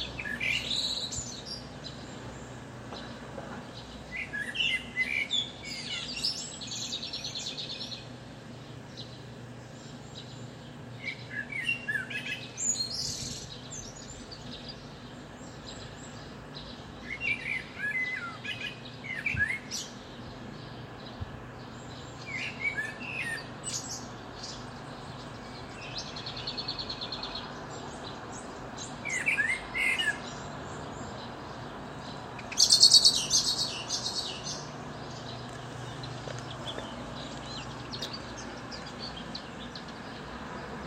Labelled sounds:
Common Blackbird (Turdus merula)
- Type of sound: song